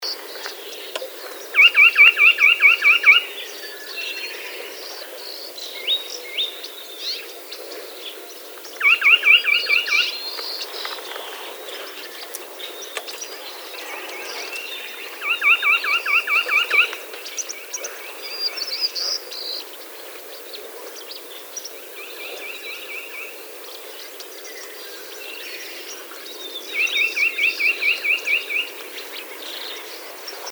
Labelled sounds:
White-breasted Nuthatch (Sitta carolinensis)
- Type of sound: song
- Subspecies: aculeata
- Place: Deer Creek Hills, Sacramento County, California, United States
- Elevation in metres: 60
- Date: 2023-04-04 09:14
- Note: typical 'tooey' song of this subspecies